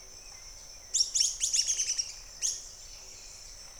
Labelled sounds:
Alagoas Tyrannulet (Phylloscartes ceciliae)
- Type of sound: song
- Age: adult
- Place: Serra do Quengo, Usina Frei Caneca, Jaqueira, Pernambuco, Brazil
- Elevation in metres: 750
- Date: 2023-11-21 09:05